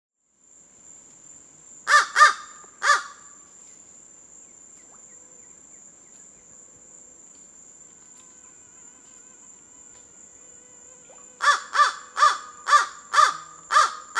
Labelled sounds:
American Crow (Corvus brachyrhynchos)
- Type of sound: call, flight call
- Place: Bear Lake trail, Everglades National Park, Florida, United States
- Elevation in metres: 0
- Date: 2014-05-22 07:54
- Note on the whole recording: one adult is calling, a juvenile with two adults are together in tree, they are among over 1/2 dozen American Crows moving throught the area they took flight one bird at a time